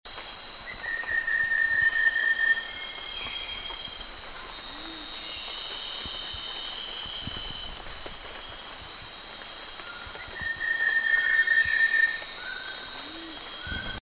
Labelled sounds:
White-rumped Robin (Peneothello bimaculata)
- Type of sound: song
- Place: Ok Ma road, Tabubil, Western Province, Papua New Guinea
- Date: 2008-08-03 07:00